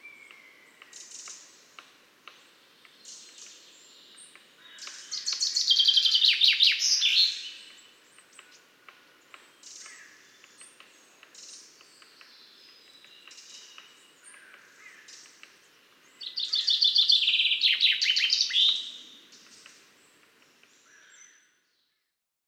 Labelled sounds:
Common Chaffinch (Fringilla coelebs)
- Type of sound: song